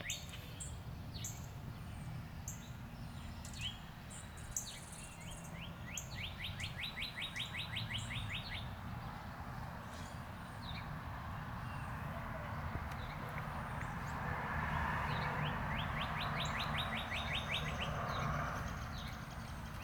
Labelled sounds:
Northern Cardinal (Cardinalis cardinalis)
- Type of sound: duet, song
- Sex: female, male
- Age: adult
- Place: Newton, Middlesex County, Massachusetts, United States
- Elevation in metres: 10
- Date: 2021-03-16 08:57